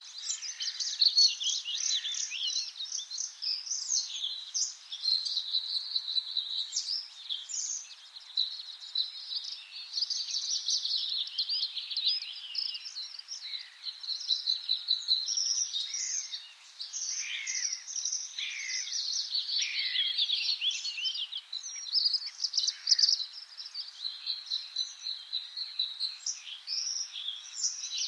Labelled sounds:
Bluethroat (Luscinia svecica)
- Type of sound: song
- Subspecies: cyanecula
- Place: Krasnystaw (near Bzite), Krasnystaw County, Lublin Voivodeship, Poland
- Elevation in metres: 180
- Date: 2014-04-22 06:30